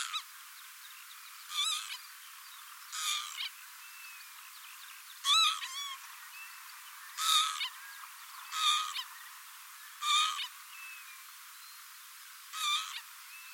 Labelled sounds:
Northern Lapwing (Vanellus vanellus)